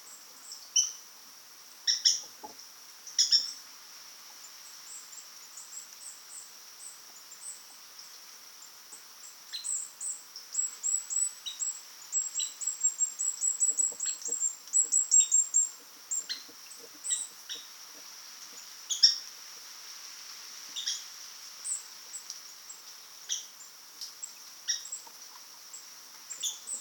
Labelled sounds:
Water Rail (Rallus aquaticus)